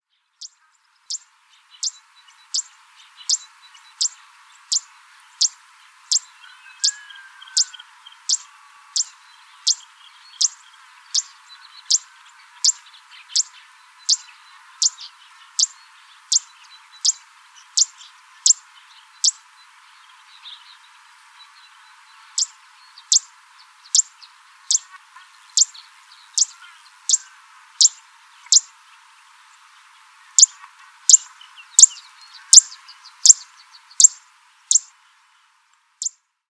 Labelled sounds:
Zitting Cisticola (Cisticola juncidis)
- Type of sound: call
- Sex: male
- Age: adult
- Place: City of Matlosana (near Klerksdorp), Southern DC, North West, South Africa
- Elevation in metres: 1300
- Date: 2020-12-06 15:30
- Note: Bird flew around calling its single repetitive note. Then settled on fence